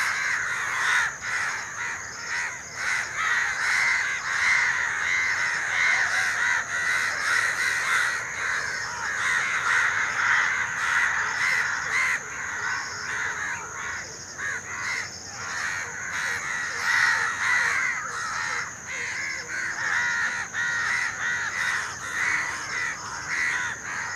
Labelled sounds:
House Crow (Corvus splendens)
- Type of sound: flight call